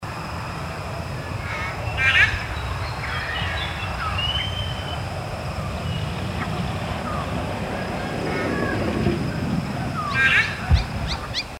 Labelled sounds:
Yellow-faced Myna (Mino dumontii)
- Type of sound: call
- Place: Papua New Guinea 'Bluff Inn Motel', mile 17 from Port Moresby on Sogeri road, Papua New Guinea
- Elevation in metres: 50
- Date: 2006-12-29 17:00